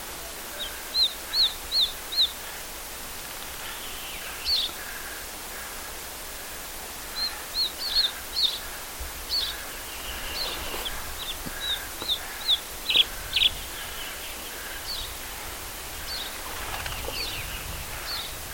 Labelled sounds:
Alpine Accentor (Prunella collaris)
- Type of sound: call
- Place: Kanda Shan Pass, Qinghai, China
- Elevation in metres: 4300
- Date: 2014-07-07 08:30